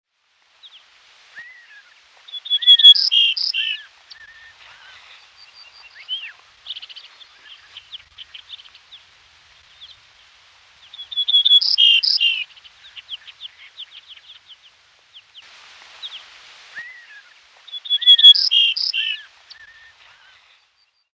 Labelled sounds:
Grey-necked Bunting (Emberiza buchanani)
- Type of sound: song
- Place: Kazakhstan Sugaty, Kazakhstan
- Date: 2002-05-15